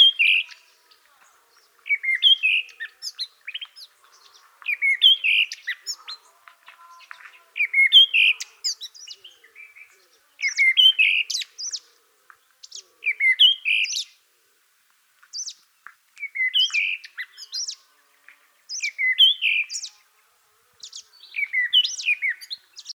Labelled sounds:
Abyssinian Ground Thrush (Geokichla piaggiae)
- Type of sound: song